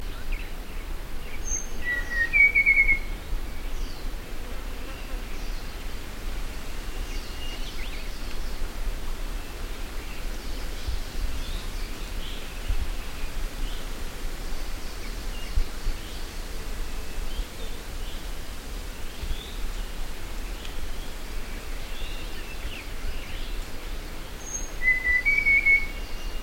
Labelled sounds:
Brown-chested Jungle Flycatcher (Cyornis brunneatus)
- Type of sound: song
- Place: Hunan province, Bai Yun Zhen, China
- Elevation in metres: 150
- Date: 2010-06-22